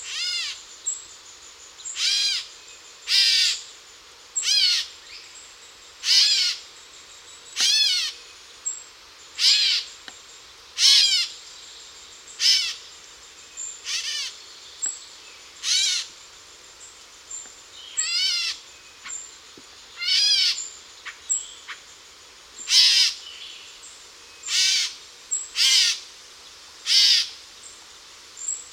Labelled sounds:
Grey Catbird (Dumetella carolinensis)
- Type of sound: call